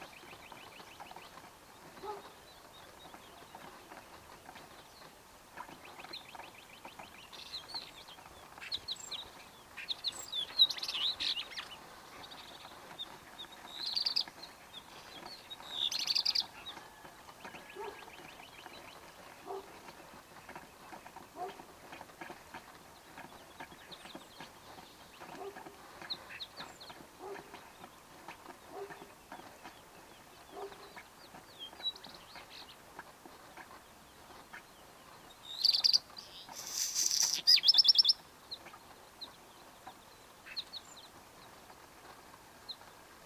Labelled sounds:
Black Redstart (Phoenicurus ochruros)
- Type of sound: song